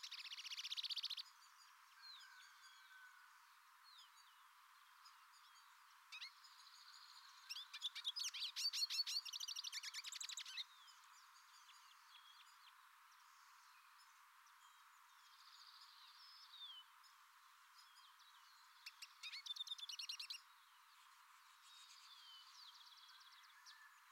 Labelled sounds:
Yellow-rumped Siskin (Spinus uropygialis)
- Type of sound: song